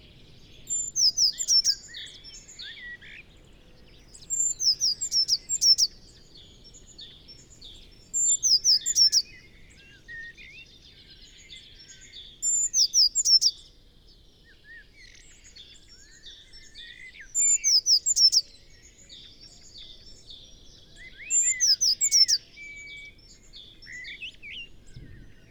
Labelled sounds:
Eurasian Blue Tit (Cyanistes caeruleus)
- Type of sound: song